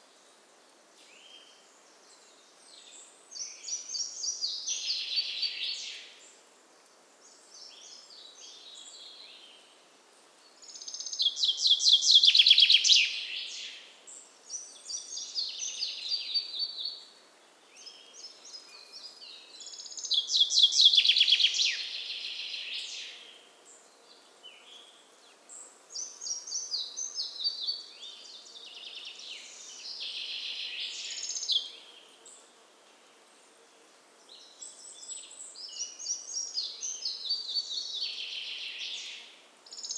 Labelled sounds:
Common Chaffinch (Fringilla coelebs)
- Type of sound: song